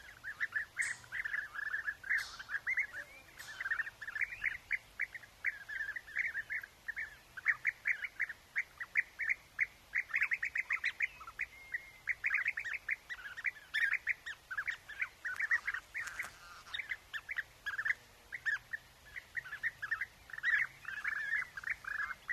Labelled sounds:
European Bee-eater (Merops apiaster)